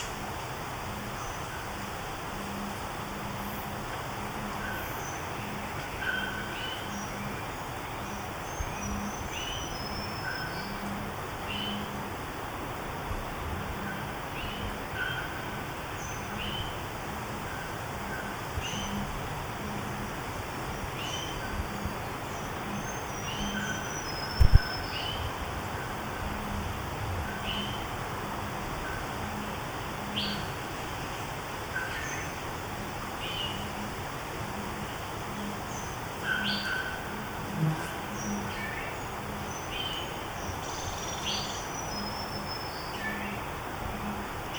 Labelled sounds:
Red-ruffed Fruitcrow (Pyroderus scutatus)
- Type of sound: call